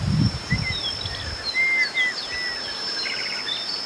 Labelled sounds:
Red-winged Tinamou (Rhynchotus rufescens)
- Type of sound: song
- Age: adult
- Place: Euclides da Cunha, Bahia, Brazil
- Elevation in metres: 550
- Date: 2022-01-09 10:08